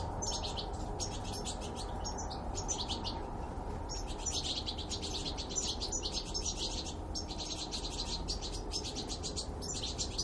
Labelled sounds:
European Goldfinch (Carduelis carduelis)